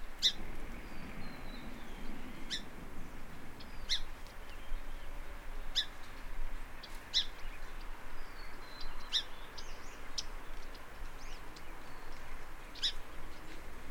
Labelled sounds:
Song Sparrow (Melospiza melodia)